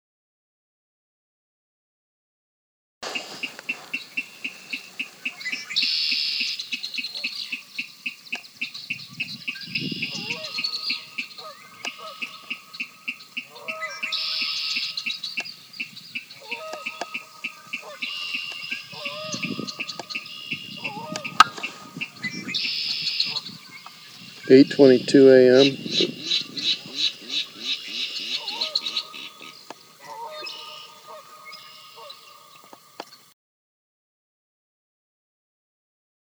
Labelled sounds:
Virginia Rail (Rallus limicola)
- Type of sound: call
- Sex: male
- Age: adult
- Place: Harmony (near Panama), Chautauqua County, New York, United States
- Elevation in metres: 440
- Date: 2020-04-20 08:30
- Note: Grunts and ticket call. Normalized to -3db. High Pass filter at 250hz & Noise Reduction. Background Species: Red-winged Blackbird, Canada Goose, Swamp Sparrow